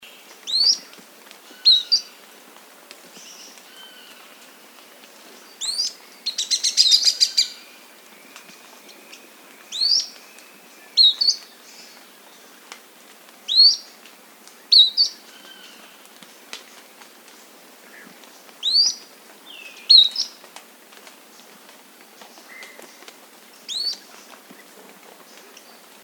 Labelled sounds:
Grey-bellied Spinetail (Synallaxis cinerascens)
- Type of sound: song
- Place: Parque Estadual Intervales, SP, Brazil
- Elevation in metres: 850
- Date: 2005-05-20 07:00